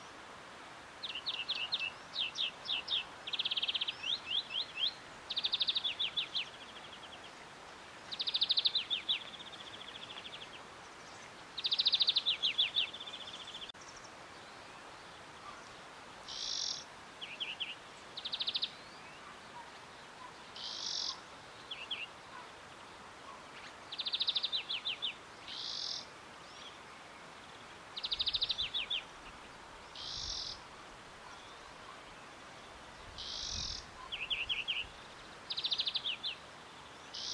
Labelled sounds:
European Greenfinch (Chloris chloris)
- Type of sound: song